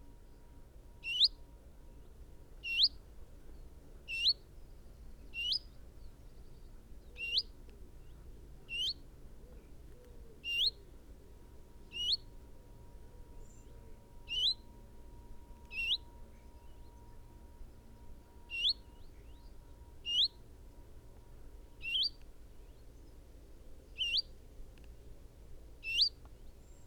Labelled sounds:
Willow Warbler (Phylloscopus trochilus)
- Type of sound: call